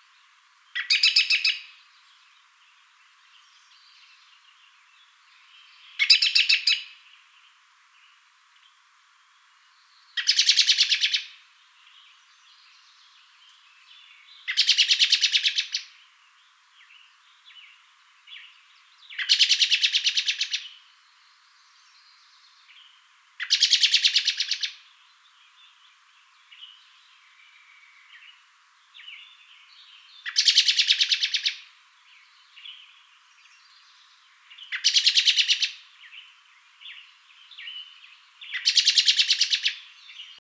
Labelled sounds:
American Robin (Turdus migratorius)
- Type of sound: call